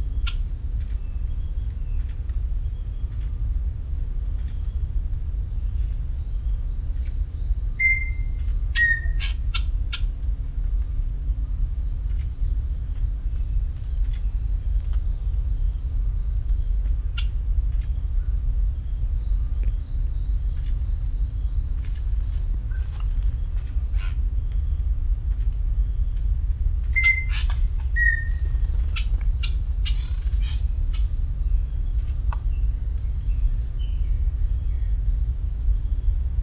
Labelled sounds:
Black-faced Antthrush (Formicarius analis)
- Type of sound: song